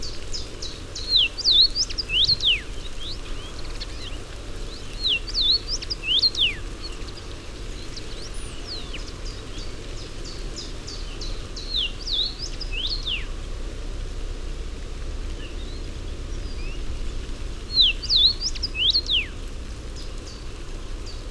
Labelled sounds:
Common Rosefinch (Carpodacus erythrinus)
- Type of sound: song
- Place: Lower Saxony (near Wilhelmshaven), Niedersachsen, Germany
- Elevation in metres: 0
- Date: 2017-06-02 00:00